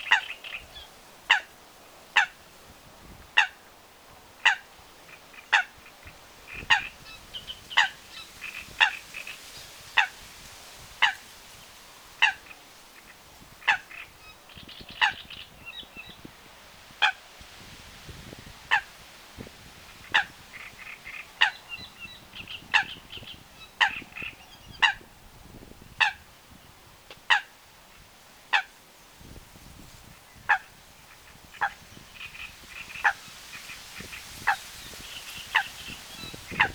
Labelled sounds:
Eurasian Coot (Fulica atra)
- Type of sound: call